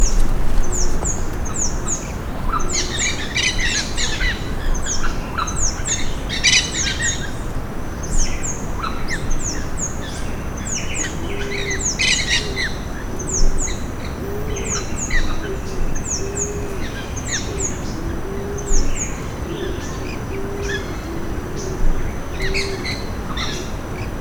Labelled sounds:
Chestnut-vented Conebill (Conirostrum speciosum)
- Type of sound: song
- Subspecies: amazonum
- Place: Falls of the Madiera, Pando/Beni, BO, Bolivia
- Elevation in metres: 150
- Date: 2005-10-27 06:19
- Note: Habitat: Island. Weather: Hot, humid. Perch height: 10m. Distance to observer: 15m. Id-ed by: Voice+Sight. Sex of main vocalizer: ?. Number vocalizing: 1